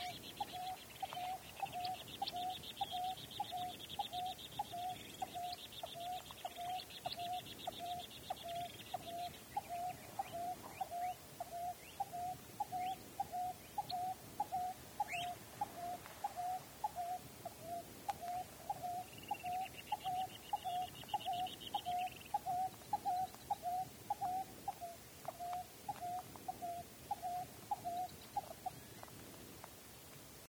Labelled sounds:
Grey-breasted Seedsnipe (Thinocorus orbignyianus)
- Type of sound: song